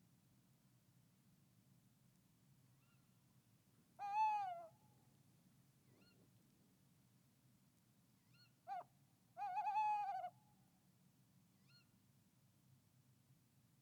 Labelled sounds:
Tawny Owl (Strix aluco)
- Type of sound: call